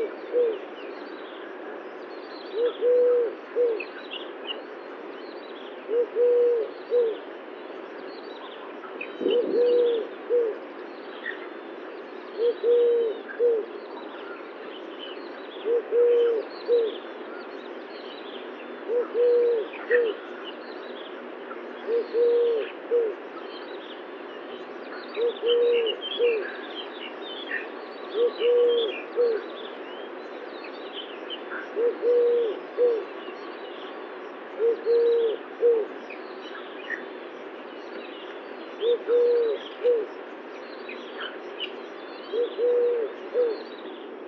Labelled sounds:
Eurasian Collared Dove (Streptopelia decaocto)
- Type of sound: song